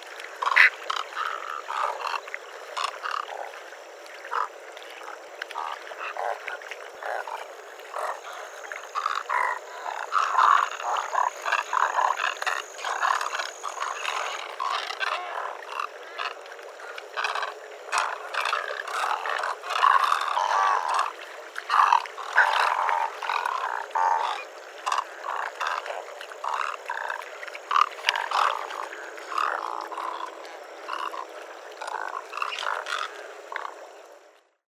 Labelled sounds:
Great Egret (Ardea alba)
- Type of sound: call